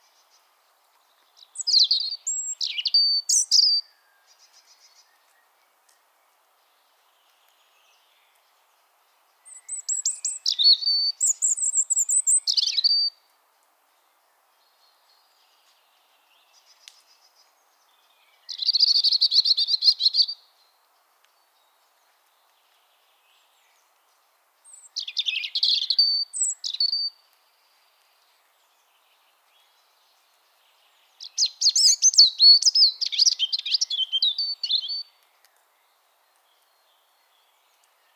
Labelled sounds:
European Robin (Erithacus rubecula)
- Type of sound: song